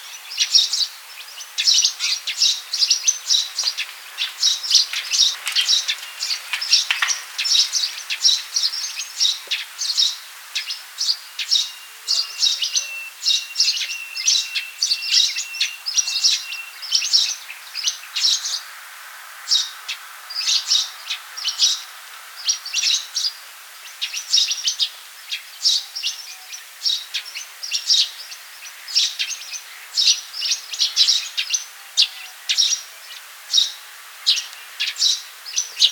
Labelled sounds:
Eurasian Tree Sparrow (Passer montanus)
- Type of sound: call